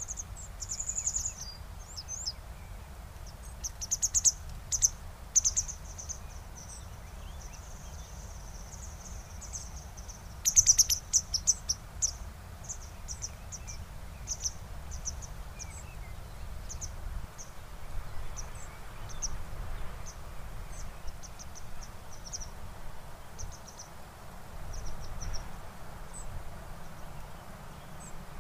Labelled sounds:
Grey Wagtail (Motacilla cinerea)